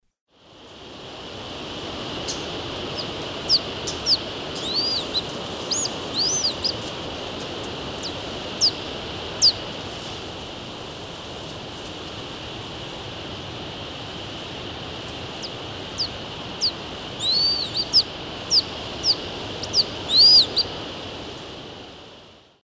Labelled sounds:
Double-toothed Kite (Harpagus bidentatus)
- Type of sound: call
- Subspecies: bidentatus
- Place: Napo: Cascada San Rafael ('Coca Falls'), Ecuador
- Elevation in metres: 1200
- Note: Moore et al. 2013: Bird Sounds of Ecuador DVD Soaring pair